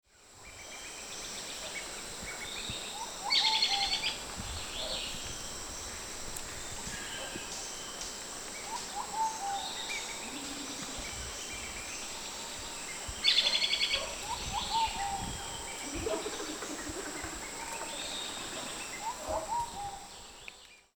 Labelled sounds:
Guianan Streaked Antwren (Myrmotherula surinamensis)
- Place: Maripasoula, Grand Inini, French Guiana
- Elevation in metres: 90
- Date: 2011-10-04